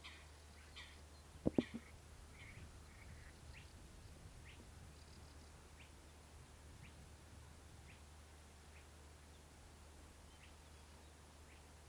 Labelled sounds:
Spotted Crake (Porzana porzana)
- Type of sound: song